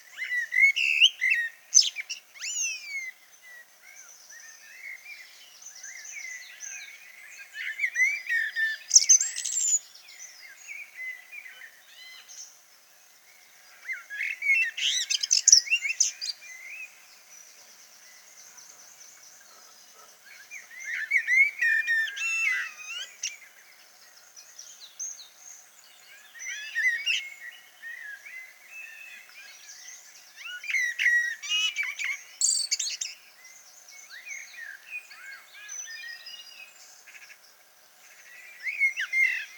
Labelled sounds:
Common Blackbird (Turdus merula)
- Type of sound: song